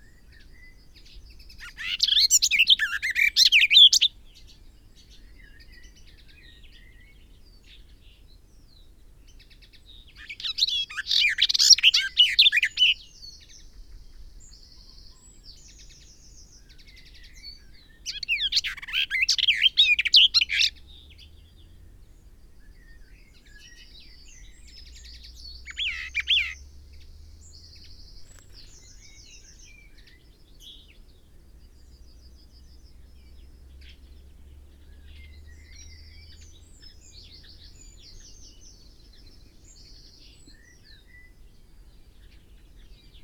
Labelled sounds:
Garden Warbler (Sylvia borin)
- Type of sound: song